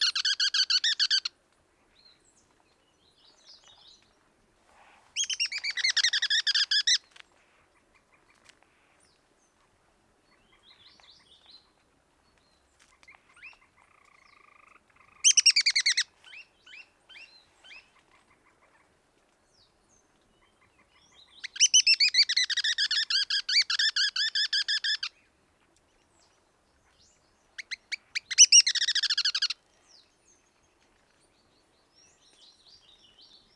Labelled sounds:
Black-crested Tit-Tyrant (Anairetes nigrocristatus)
- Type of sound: call